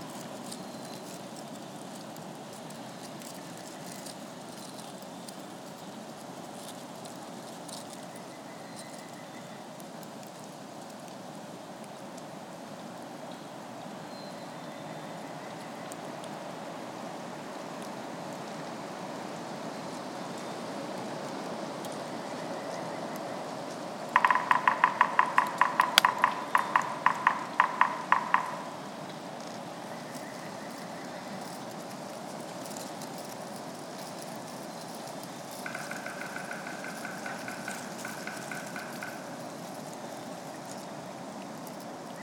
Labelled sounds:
Yellow-bellied Sapsucker (Sphyrapicus varius)
- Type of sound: drumming